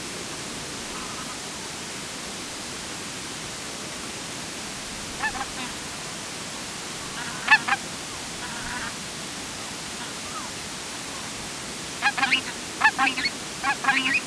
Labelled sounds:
Pink-footed Goose (Anser brachyrhynchus)
- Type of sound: flight call
- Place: Eastern Region, Iceland
- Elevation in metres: 440
- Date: 2018-08-02 09:00